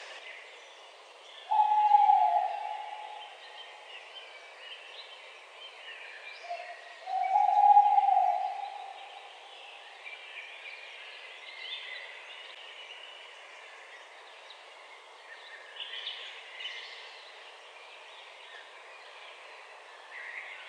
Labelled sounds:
Tawny Owl (Strix aluco)
- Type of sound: song
- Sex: male
- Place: Fischach (near Augsburg), Schwaben, Bayern, Germany
- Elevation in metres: 500
- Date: 2016-06-16 05:00
- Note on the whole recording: "song?" -- in a young beech wood (in mixed forest) -- sound was trapped .(hab.AA) ...vielen dank an 'katha u. max', die meinen recorder vorort brachten!